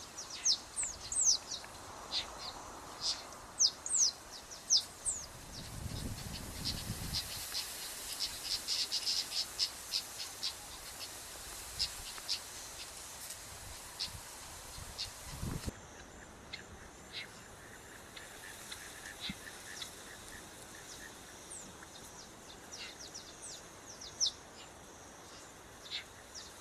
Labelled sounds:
Black-headed Weaver (Ploceus melanocephalus)
- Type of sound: call